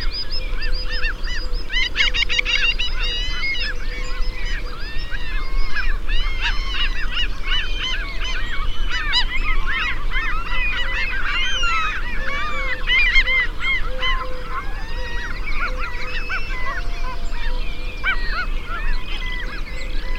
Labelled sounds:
Common Sandpiper (Actitis hypoleucos)